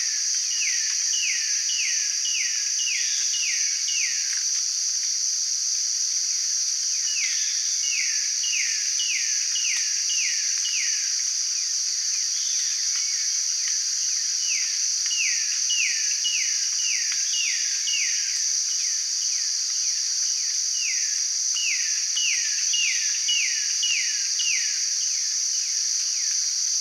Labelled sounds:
Northern Cardinal (Cardinalis cardinalis)